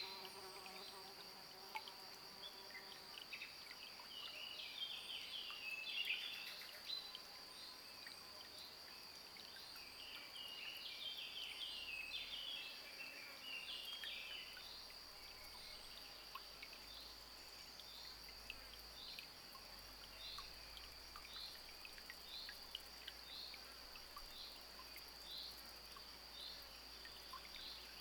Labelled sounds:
Common Nightingale (Luscinia megarhynchos)
- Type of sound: song